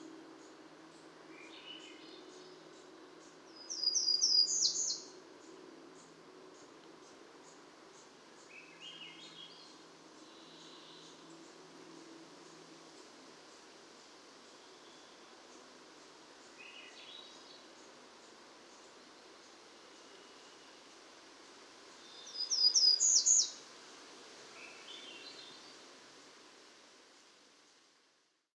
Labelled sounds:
Townsend's Warbler (Setophaga townsendi)
- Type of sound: song